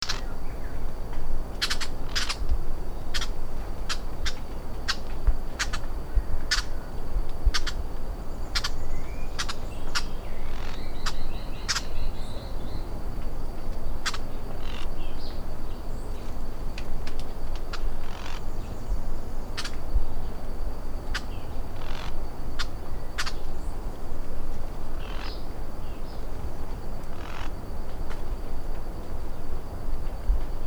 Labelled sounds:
Slaty Spinetail (Synallaxis brachyura)
- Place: Distrito Metropolitano de Quito, Pichincha, Parroquia Nanegalito, Nueva Granada, Hacienda Los Yumbos, Ecuador
- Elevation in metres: 1600
- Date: 2020-09-14 07:16